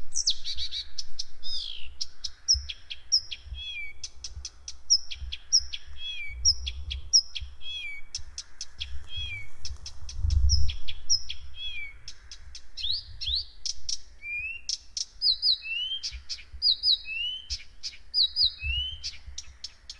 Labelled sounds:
Blyth's Reed Warbler (Acrocephalus dumetorum)